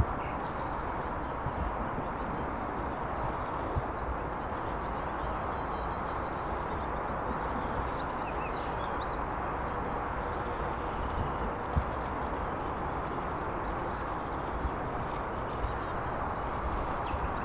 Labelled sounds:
Great Tit (Parus major)
- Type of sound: begging call